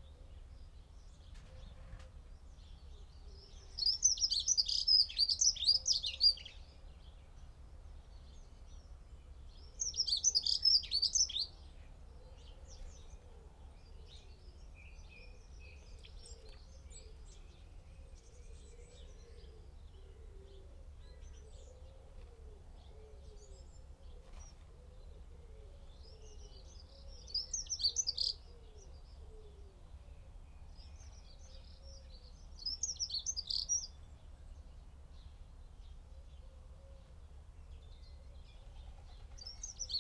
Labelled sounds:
Dunnock (Prunella modularis)
- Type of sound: song